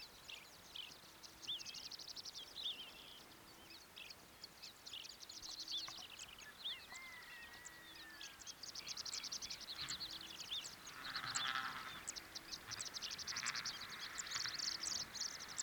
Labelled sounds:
Singing Bush Lark (Mirafra cantillans)
- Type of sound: song